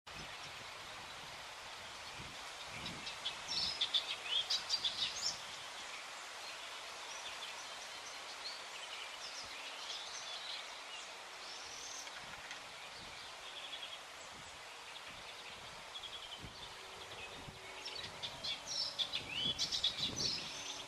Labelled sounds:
Western Olivaceous Warbler (Iduna opaca)
- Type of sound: song
- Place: parque de las corchuelas, dos hermanas, sevilla, andalucía, Spain
- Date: 2015-05-04